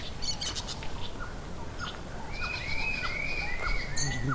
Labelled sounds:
Rufous-browed Peppershrike (Cyclarhis gujanensis)
- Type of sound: call, flight call
- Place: Aparta Hotel el Oasis, Taganga, Santa Marta, Magdalena, Colombia
- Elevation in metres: 70
- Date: 2017-01-05 08:00
- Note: One male was heard on forest edge of dry forest at understory. Recording distance was 10 meters